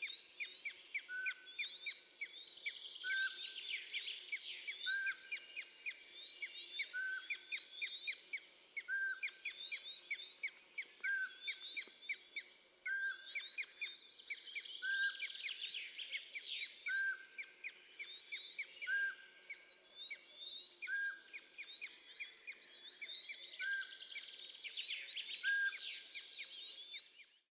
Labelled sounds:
Eurasian Pygmy Owl (Glaucidium passerinum)